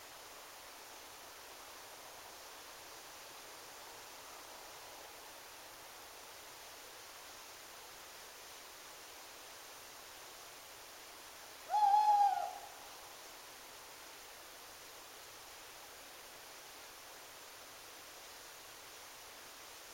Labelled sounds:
Tawny Owl (Strix aluco)
- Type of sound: song